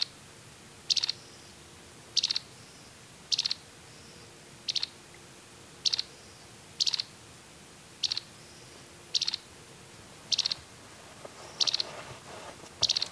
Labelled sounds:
White-throated Tyrannulet (Mecocerculus leucophrys)
- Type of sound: dawn song